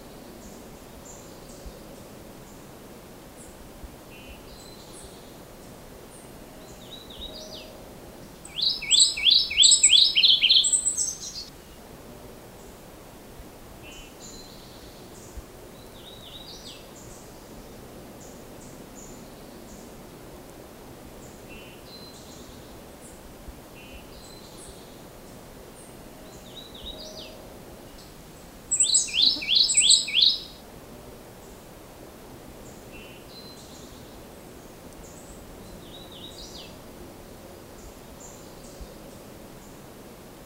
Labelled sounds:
Kentucky Warbler (Geothlypis formosa)
- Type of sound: song